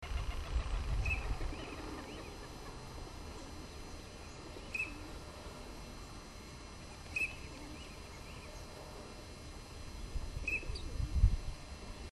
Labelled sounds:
Yellow-billed Teal (Anas flavirostris)
- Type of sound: call
- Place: Cerro Pan de Azúcar, Uruguay
- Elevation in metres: 40
- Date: 2007-09-29 14:10